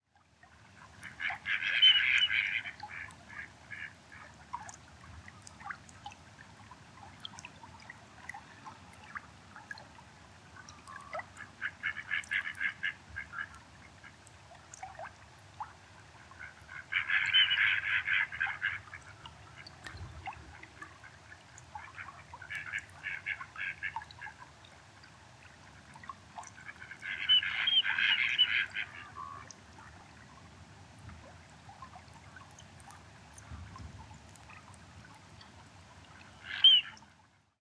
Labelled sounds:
Mallard (Anas platyrhynchos)
- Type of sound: call
- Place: Bådahällan, Umeå Municipality, Västerbotten County, Sweden
- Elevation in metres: 0
- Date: 2023-04-11 20:00